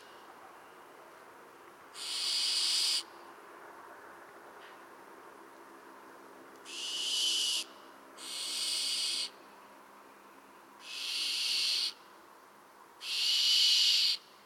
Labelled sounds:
Western Barn Owl (Tyto alba)
- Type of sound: begging call